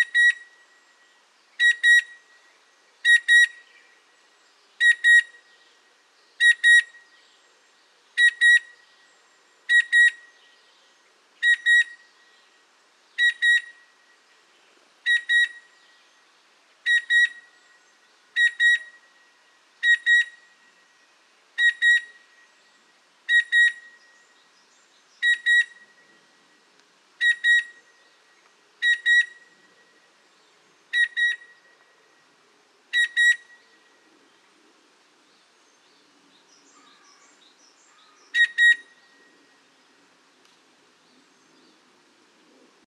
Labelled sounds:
Chestnut-winged Cuckoo (Clamator coromandus)